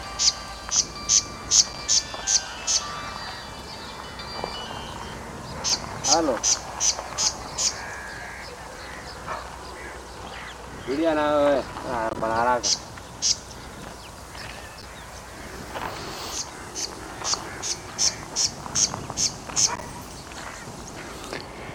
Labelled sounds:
Coastal Cisticola (Cisticola haematocephalus)
- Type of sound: call
- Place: Dar es Salaam, Kinondoni, Dar es Salam, Tanzania
- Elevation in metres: 0
- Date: 2019-10-26 10:00